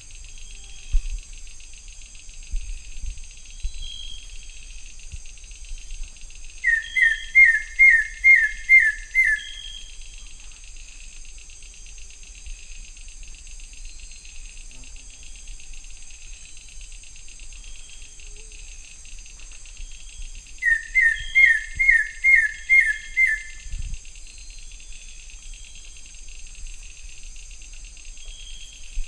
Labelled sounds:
White-shouldered Antbird (Percnostola melanoceps)
- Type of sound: song